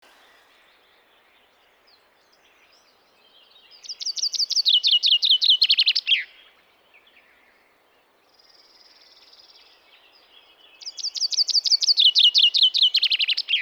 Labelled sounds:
Common Chaffinch (Fringilla coelebs)
- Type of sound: song
- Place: Lesches-en-Diois, Drome, Rhone-Alpes, France
- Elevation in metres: 950
- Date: 2013-05-11 07:00